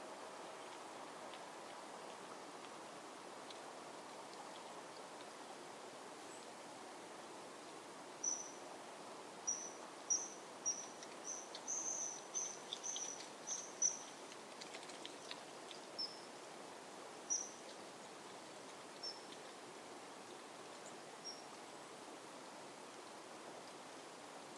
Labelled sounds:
Common Kingfisher (Alcedo atthis)
- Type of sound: flight call